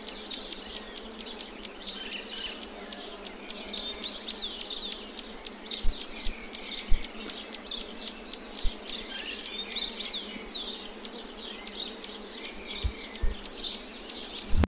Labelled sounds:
Violet-capped Woodnymph (Thalurania glaucopis)
- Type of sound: flight call